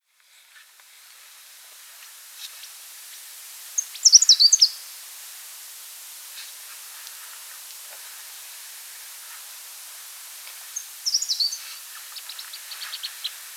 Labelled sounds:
Plain Leaf Warbler (Phylloscopus neglectus)
- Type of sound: song
- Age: adult
- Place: Chashm, Mahdishahr, Semnan Province, Iran
- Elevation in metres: 2300
- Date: 2019-04-28 10:30